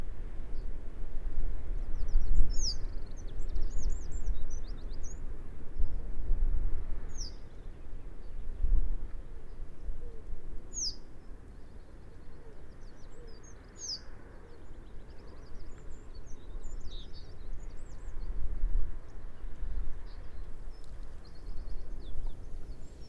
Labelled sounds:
Common Reed Bunting (Emberiza schoeniclus)
- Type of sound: call
- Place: Ryedale District (near West Lutton), North Yorkshire, England, United Kingdom
- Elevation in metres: 100
- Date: 2017-03-14 06:02